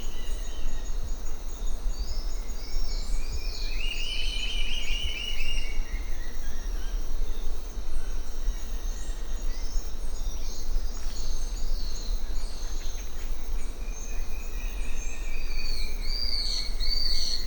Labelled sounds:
Scaled Antbird (Drymophila squamata)
- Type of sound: song